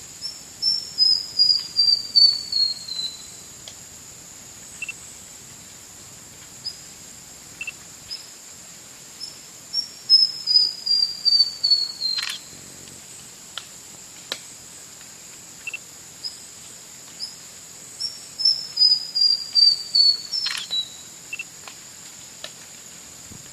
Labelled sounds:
Cinnamon Neopipo (Neopipo cinnamomea)
- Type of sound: song